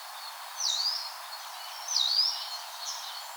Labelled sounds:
Yellow-browed Warbler (Phylloscopus inornatus)
- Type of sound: call
- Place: Baikal Ringing Station, Tankhoy, Irkutsk, Russian Federation
- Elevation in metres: 440
- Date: 2018-06-01 05:09